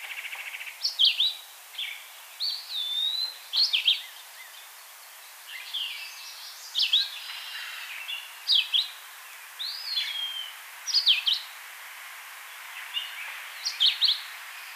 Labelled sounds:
Philadelphia Vireo (Vireo philadelphicus)
- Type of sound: song